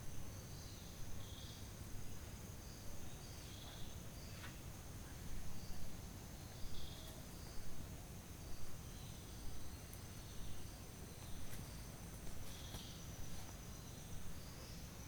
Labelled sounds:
Dark-necked Tailorbird (Orthotomus atrogularis)
- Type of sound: song
- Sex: male
- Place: Protection forest, five point count on forest interior, Laos university demostration forest, Vientiane Prefecture, Laos
- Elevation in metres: 340
- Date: 2018-11-08 08:30
- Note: The same male as XC560460